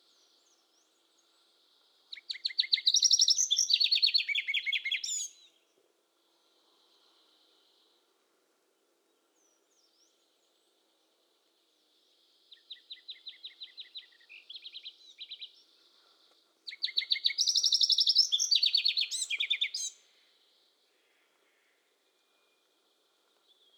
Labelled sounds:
Taiga Flycatcher (Ficedula albicilla)
- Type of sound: song
- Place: Slyudyansky District, Irkutskaya oblast, Russian Federation
- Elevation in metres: 500
- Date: 2019-06-27 05:00